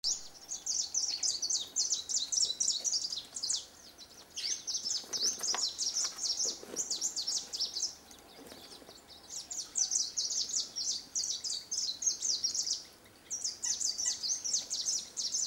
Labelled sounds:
Greenish Warbler (Phylloscopus trochiloides)
- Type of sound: song
- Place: Bharatpur Bird Sanctuary (near Bharatpur), Bharatpur, Rajasthan, India
- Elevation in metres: 170
- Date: 2003-10-14 10:00
- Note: Original recording, in a group of shady trees